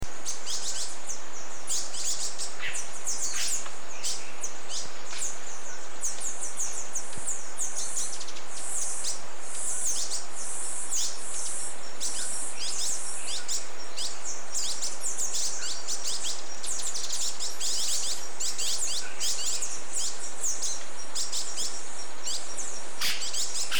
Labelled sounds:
Green-headed Tanager (Tangara seledon)
- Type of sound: call
- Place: Reserva Ecológica de Guapiaçu, RJ, Brazil
- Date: 2006-10-16 14:40